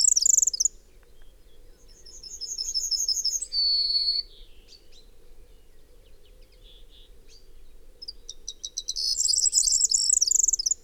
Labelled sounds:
Corn Bunting (Emberiza calandra)
- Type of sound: song